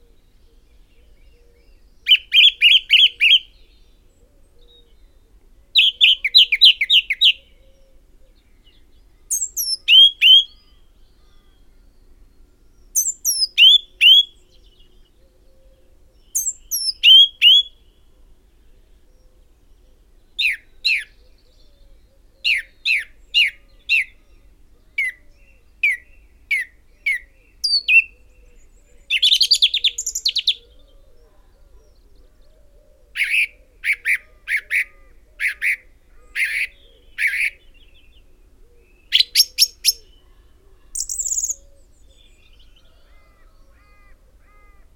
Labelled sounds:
Song Thrush (Turdus philomelos)
- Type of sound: song